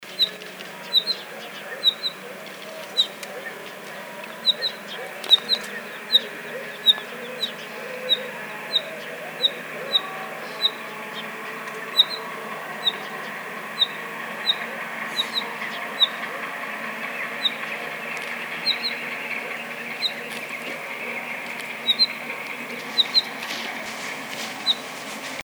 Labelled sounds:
Variable Wheatear (Oenanthe picata)
- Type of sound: call
- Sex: male
- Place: Northeast of Tal Chappar, Rajasthan, India
- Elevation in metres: 300
- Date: 2014-01-13 07:44
- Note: Same bird as XC165821